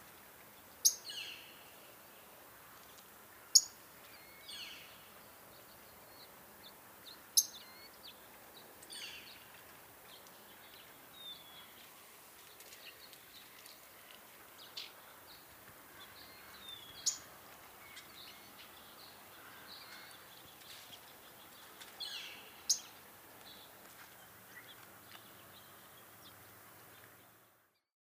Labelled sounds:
Pyrrhuloxia (Cardinalis sinuatus)
- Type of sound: call